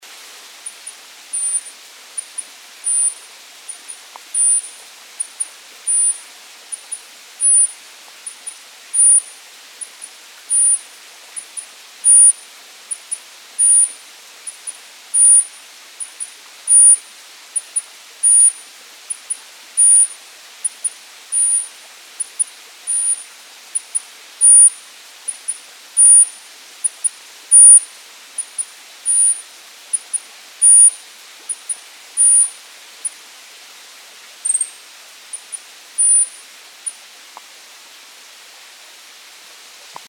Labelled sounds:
Bornean Stubtail (Urosphena whiteheadi)
- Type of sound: song
- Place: Mount Kinabalu, Sabah, Borneo, Malaysia
- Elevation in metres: 1800
- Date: 2008-07-08 08:47
- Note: After playback, however it was foraging on the ground seemingly unconcerned about the playback